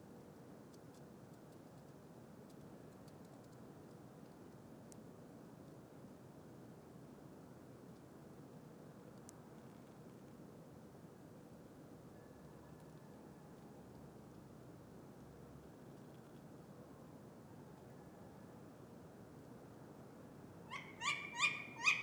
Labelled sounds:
Tawny Owl (Strix aluco)
- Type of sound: call